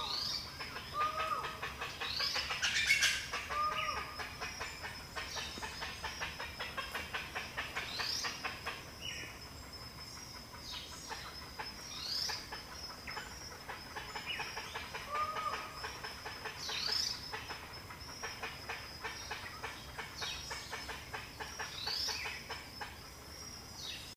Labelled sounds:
West Mexican Chachalaca (Ortalis poliocephala)